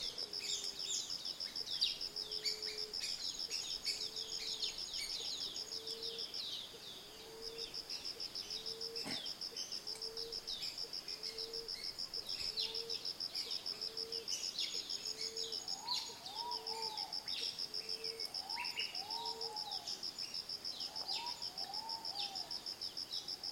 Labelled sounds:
Pacific Emerald Dove (Chalcophaps longirostris)
- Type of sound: song
- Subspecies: timorensis
- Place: Lakawahi area, southern peninsula, Romang Island, Indonesia
- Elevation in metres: 300
- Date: 2010-10-19 11:30
- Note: Low pitched in background